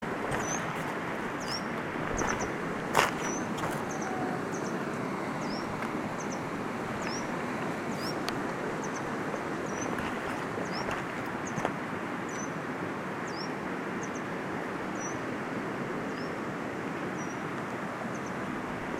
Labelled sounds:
Grey Wagtail (Motacilla cinerea)
- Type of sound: alarm call
- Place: Momskiy Natsional'nyy Ulus, Sakha Republic, Russian Federation
- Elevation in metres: 1200
- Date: 2021-06-27 08:00